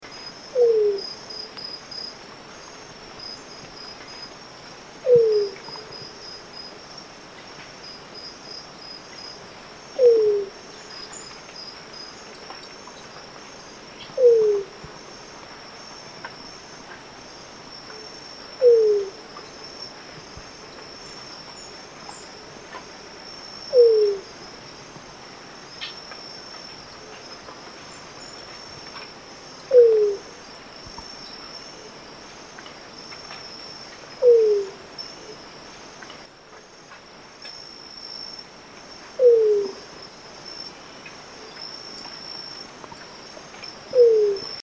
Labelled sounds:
Russet-crowned Quail-Dove (Zentrygon goldmani)
- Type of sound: song
- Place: Cerro Pirre (ridge), Panama
- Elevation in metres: 1100
- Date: 2016-12-14